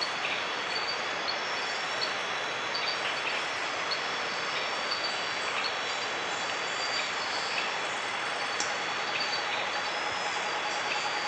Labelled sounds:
Black-capped Screech Owl (Megascops atricapilla)
- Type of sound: song